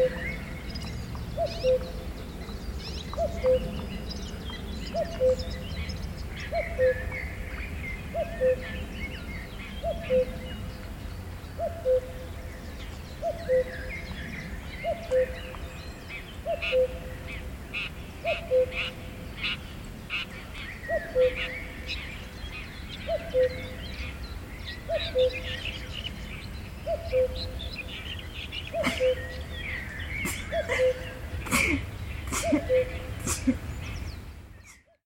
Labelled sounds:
Common Cuckoo (Cuculus canorus)
- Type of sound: song